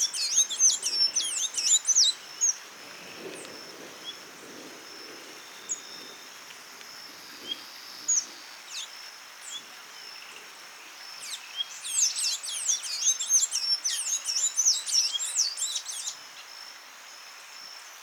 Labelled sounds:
Blue-grey Tanager (Thraupis episcopus)
- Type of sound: song